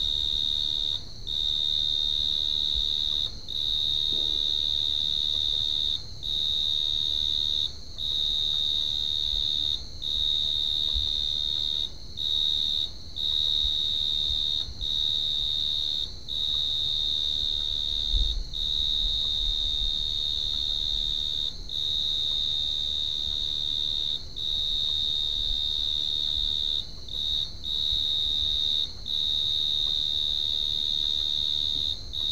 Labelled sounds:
Gymnogryllus angustus
- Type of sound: calling song
- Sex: male
- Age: adult
- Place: West Java, Gunung Salak, above Ciapus, Sukamandri, Indonesia
- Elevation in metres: 900
- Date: 1995-02-18 16:30
- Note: Filename: 0778_2gy.wav; light: light; tape no.: SO1/95; filter: cut below 500 Hz